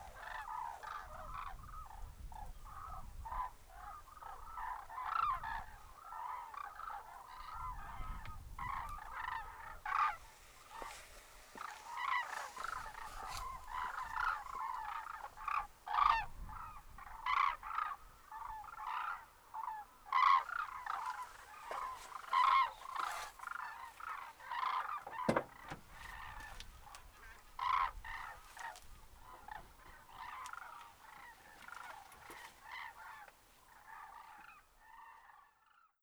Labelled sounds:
Hooded Crane (Grus monacha)